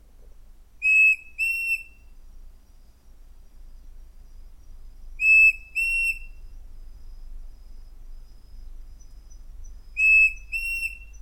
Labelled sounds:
Pavonine Cuckoo (Dromococcyx pavoninus)
- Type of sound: song
- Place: Botucatu, São Paulo, Brazil
- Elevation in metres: 850
- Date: 2018-09-29 10:00